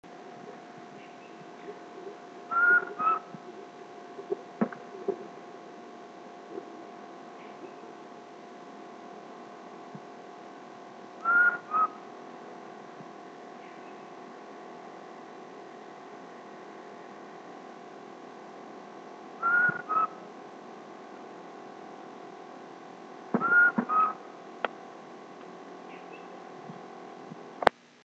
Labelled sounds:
Large-headed Flatbill (Ramphotrigon megacephalum)
- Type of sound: song
- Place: Requena Province, Loreto, Peru
- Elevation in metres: 130
- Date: 2009-07-29 08:20